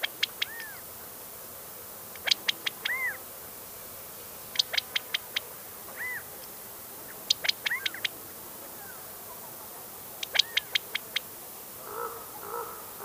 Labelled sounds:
California Quail (Callipepla californica)
- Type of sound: call